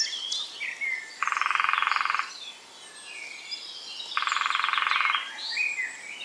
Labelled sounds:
Lesser Spotted Woodpecker (Dryobates minor)
- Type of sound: drumming
- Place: Geel, Antwerpen, Vlaanderen, Belgium
- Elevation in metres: 20
- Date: 2018-04-14 10:15